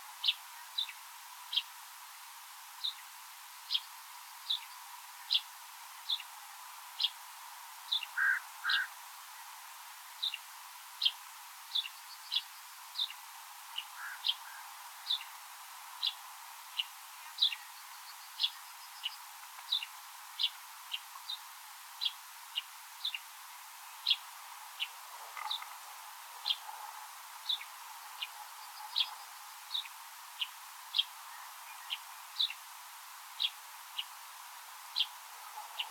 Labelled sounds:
Eurasian Tree Sparrow (Passer montanus)